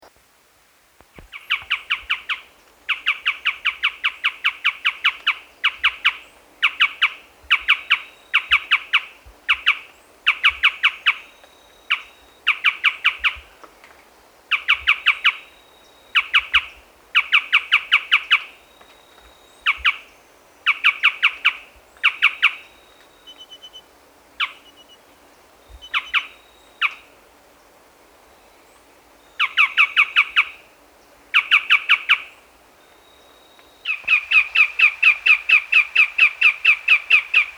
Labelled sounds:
White-crowned Tapaculo (Scytalopus atratus)
- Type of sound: song
- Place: ACP Abra Patricia-Alto Nieva, San Martín, Peru
- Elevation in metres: 2500